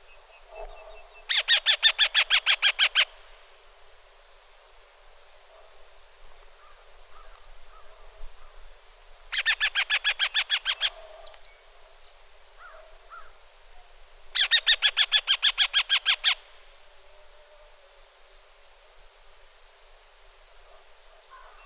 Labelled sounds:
Northern Harrier (Circus hudsonius)
- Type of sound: call